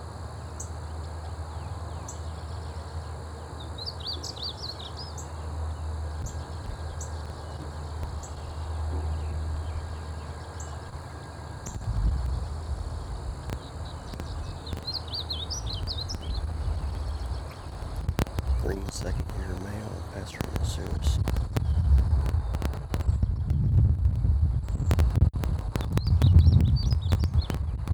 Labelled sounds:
Painted Bunting (Passerina ciris)
- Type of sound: song